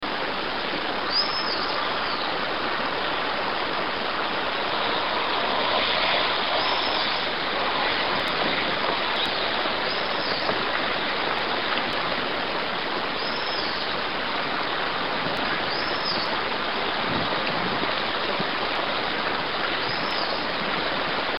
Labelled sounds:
Rufous-thighed Kite (Harpagus diodon)
- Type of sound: call
- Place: RPPN Chácara Edith, Brusque, Santa Catarina, Brazil
- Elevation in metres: 35
- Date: 2006-02-18 9:33